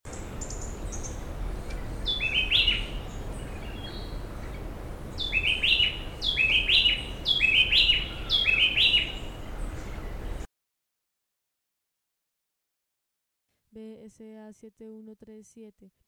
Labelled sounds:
Grey-breasted Wood Wren (Henicorhina leucophrys)
- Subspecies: leucophrys
- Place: PNN Cueva de los Guácharos, Colombia
- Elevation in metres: 1810
- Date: 2001-01-11